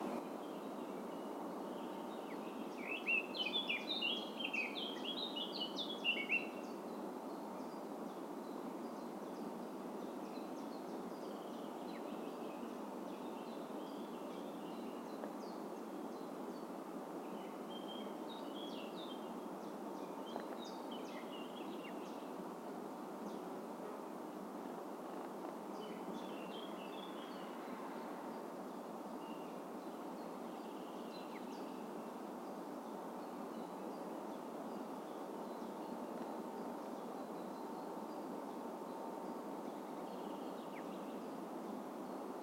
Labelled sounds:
Eurasian Blackcap (Sylvia atricapilla)
- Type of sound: song
- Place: Augsburg, Augsburger Stadtwald, Haunstetter Geräumt -dohei, Germany
- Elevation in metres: 500
- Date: 2016-06-23 13:00